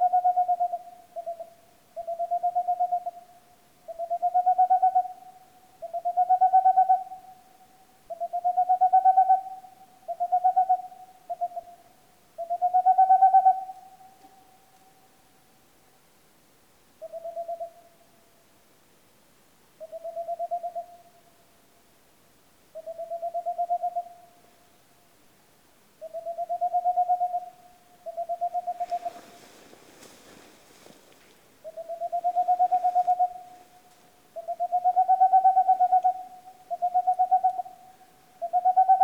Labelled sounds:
Boreal Owl (Aegolius funereus)
- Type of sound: song